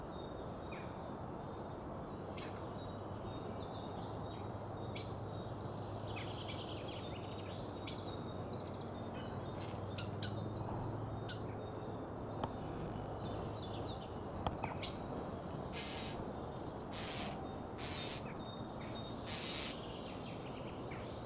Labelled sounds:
Common Starling (Sturnus vulgaris)
- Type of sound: call
- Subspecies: vulgaris
- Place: Bilthoven, De Bilt, Utrecht, Netherlands
- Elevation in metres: 20
- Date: 2020-05-07 09:45